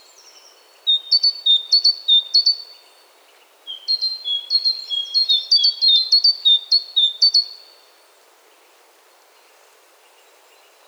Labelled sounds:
Great Tit (Parus major)
- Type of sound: song